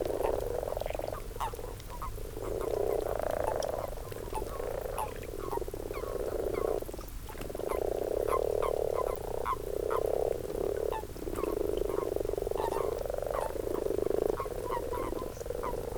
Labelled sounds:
Common Frog (Rana temporaria)
- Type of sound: advertisement call